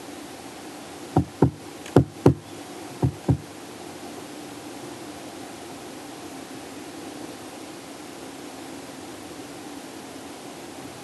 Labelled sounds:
Black Woodpecker (Dryocopus martius)
- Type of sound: drumming